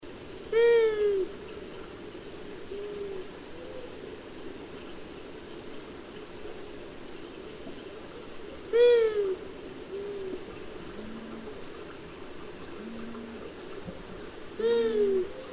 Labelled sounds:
Long-eared Owl (Asio otus)
- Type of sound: call, song
- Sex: female, male
- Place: Vernot, Côte-d'Or, Bourgogne, France
- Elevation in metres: 340
- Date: 2008-03-08 20:30